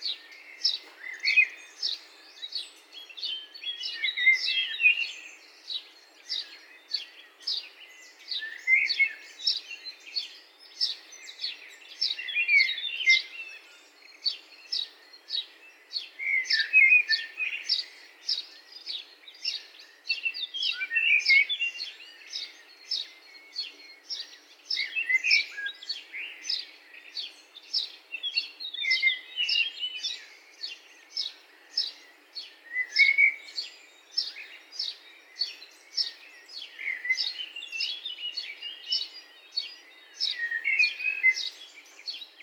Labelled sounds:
House Sparrow (Passer domesticus)